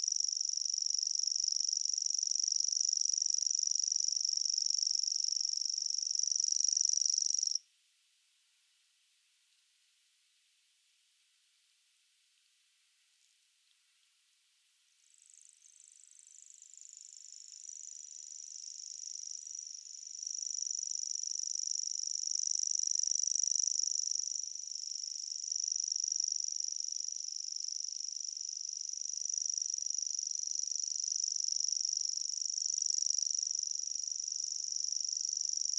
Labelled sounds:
Common Grasshopper Warbler (Locustella naevia)
- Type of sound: song